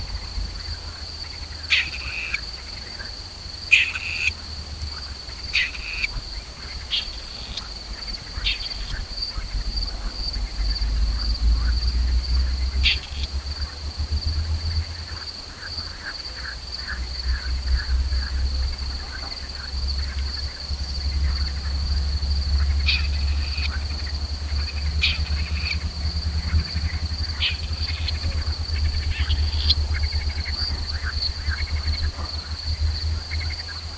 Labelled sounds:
Grey Partridge (Perdix perdix)
- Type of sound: song